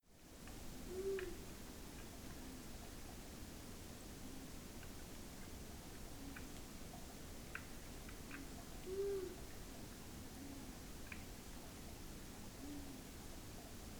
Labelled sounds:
Long-eared Owl (Asio otus)
- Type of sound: song
- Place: Salvezines, Aude, Occitanie, France
- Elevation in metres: 1100
- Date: 2021-02-20 22:55